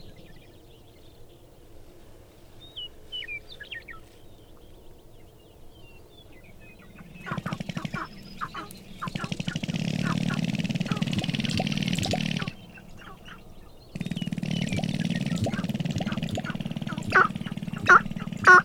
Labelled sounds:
Sharp-tailed Grouse (Tympanuchus phasianellus)